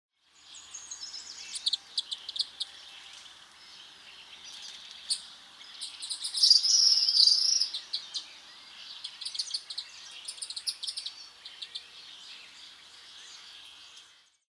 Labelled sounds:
Tropical Kingbird (Tyrannus melancholicus)
- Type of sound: call
- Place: by bridge on Bridge Road, Tubac, Arizona, United States
- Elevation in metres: 950
- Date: 2015-05-06 06:53
- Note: pair on top of large cottonwood tree